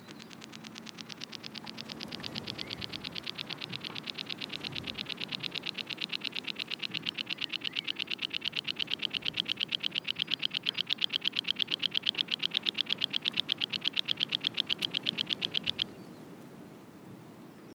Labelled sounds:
Brown Bush Warbler (Locustella luteoventris)
- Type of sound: song